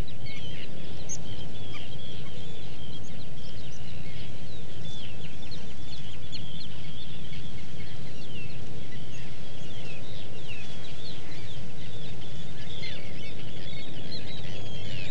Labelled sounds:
Arctic Tern (Sterna paradisaea)
- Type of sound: flight call